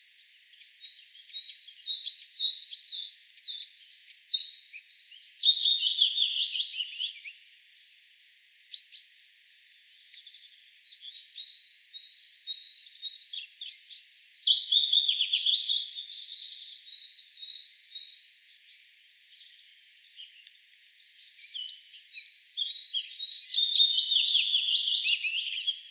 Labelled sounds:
Willow Warbler (Phylloscopus trochilus)
- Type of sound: song